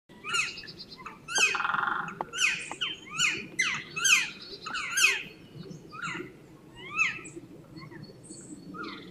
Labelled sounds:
Black Woodpecker (Dryocopus martius)
- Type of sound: call
- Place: Brandenburg (near Königs Wusterhausen), Brandenburg, Germany
- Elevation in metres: 70
- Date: 2017-02-26 07:45